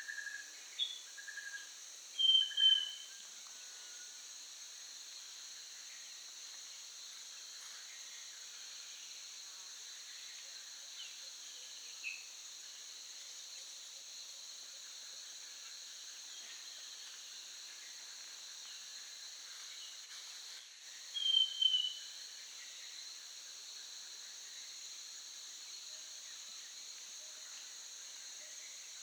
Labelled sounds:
Green Hylia (Hylia prasina)
- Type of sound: song